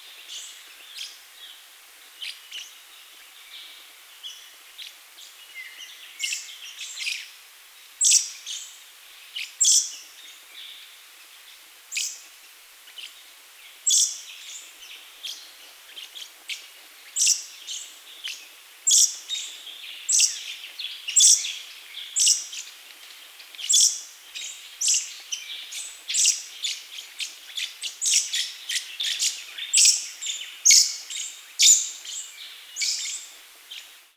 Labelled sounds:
Little Lorikeet (Parvipsitta pusilla)
- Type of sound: call